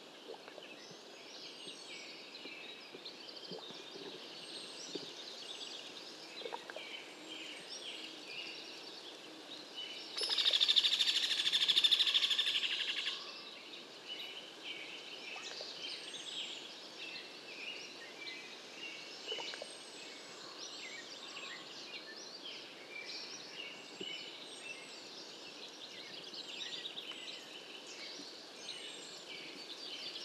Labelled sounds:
Northern Raven (Corvus corax)
- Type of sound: call